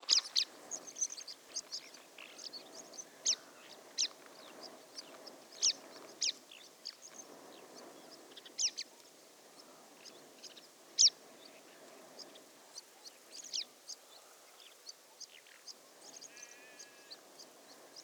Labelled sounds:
Blyth's Pipit (Anthus godlewskii)
- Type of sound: flight call
- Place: Ögiy, Ulziit, Arkhangai, Mongolia
- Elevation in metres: 1300
- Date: 2022-09-09 08:00